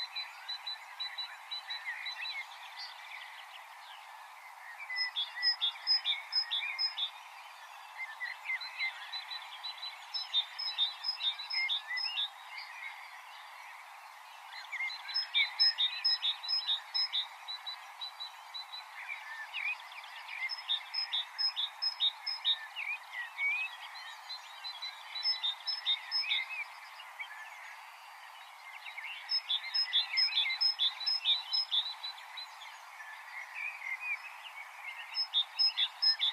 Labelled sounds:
Great Tit (Parus major)
- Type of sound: song